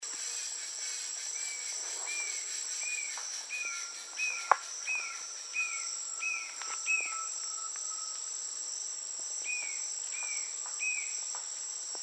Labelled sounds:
Ihering's Antwren (Myrmotherula iheringi)
- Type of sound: call, song
- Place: Portillo, S of Iberia, Madre de Dios, Peru
- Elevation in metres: 300
- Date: 2011-11-16 10:40
- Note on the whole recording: Response to playback of Parker recording from the same pair as in XC91453. Male giving the slower-paced song. Thin Guadua understory in terra firme by chainsaw-felled tree. Both members of pair collected (LSU)